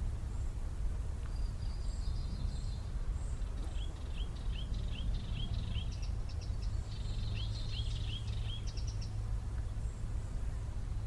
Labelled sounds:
Melodious Warbler (Hippolais polyglotta)
- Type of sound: Various songs types